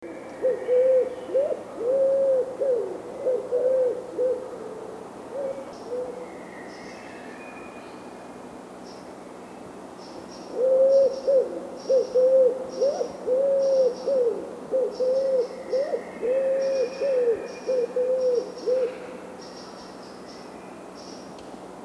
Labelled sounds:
Common Wood Pigeon (Columba palumbus)
- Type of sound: song
- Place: Saint-Quentin-en-Tourmont, Somme, Picardy, France
- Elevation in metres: 30
- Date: 2000-07-03 17:30